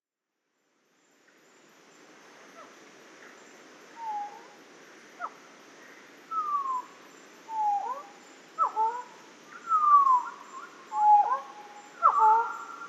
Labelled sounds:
New Guinea Friarbird (Philemon novaeguineae)
- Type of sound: song
- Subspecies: novaeguineae
- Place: near Marandan Weser, Batanta, Indonesia
- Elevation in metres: 30
- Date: 2019-08-24 08:00